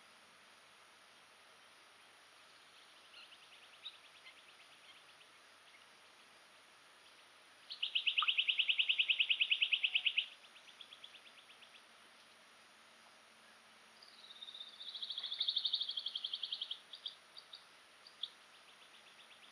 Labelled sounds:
Western Rock Nuthatch (Sitta neumayer)
- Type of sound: song, subsong
- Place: Achaia, Western Greece, Peloponnisos Dytiki Ellada ke Ionio, Greece
- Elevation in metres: 30
- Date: 2017-08-05 07:00